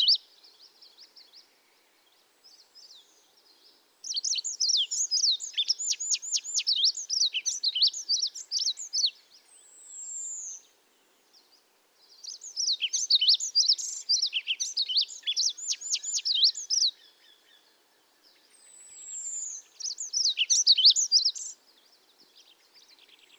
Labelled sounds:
Olive-backed Pipit (Anthus hodgsoni)
- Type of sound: song